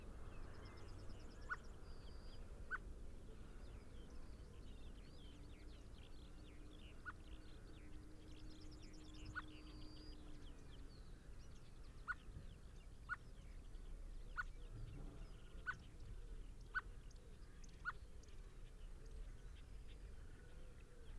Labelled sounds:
Common Blackbird (Turdus merula)
- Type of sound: call
- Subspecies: merula
- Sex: male
- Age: adult
- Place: Ryedale District, North Yorkshire, England, United Kingdom
- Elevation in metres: 90
- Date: 0202-03-16 07:18
- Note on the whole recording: Blackbird call ... parabolic with dpa 4060s to MixPre 3 ... not filtered ... background noise